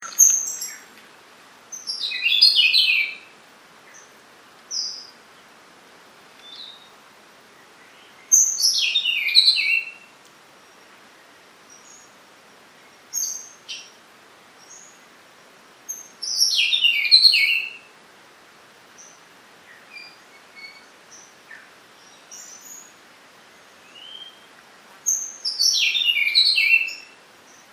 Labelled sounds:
Buff-throated Saltator (Saltator maximus)
- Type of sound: call, song
- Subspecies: maximus
- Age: adult
- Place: ESEC de Murici, Murici-AL, Alagoas, Brazil
- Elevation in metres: 600
- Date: 2022-01-11 9:09